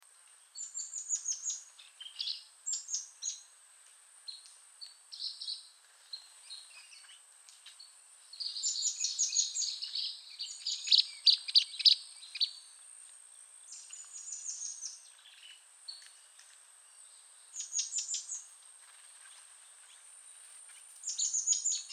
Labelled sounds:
Bridled Titmouse (Baeolophus wollweberi)
- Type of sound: call, song
- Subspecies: phillipsi
- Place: Mesa El Campanero, Yécora, Sonora, Mexico
- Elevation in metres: 2100
- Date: 2019-07-29 12:35
- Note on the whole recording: mostly calls, a few songs; multiple birds